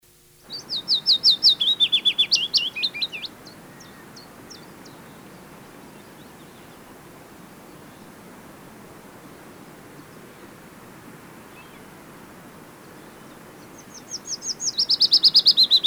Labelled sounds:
Willow Warbler (Phylloscopus trochilus)
- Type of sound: song
- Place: Sweden Hallands Väderö, Sweden
- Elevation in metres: 10
- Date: 2011-05-05 13:45